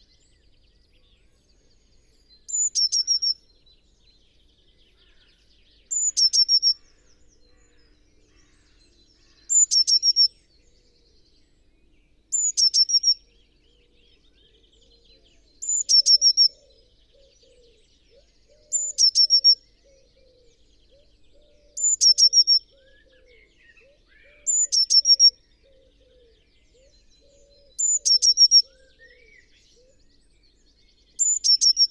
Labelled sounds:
Eurasian Blue Tit (Cyanistes caeruleus)
- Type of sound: call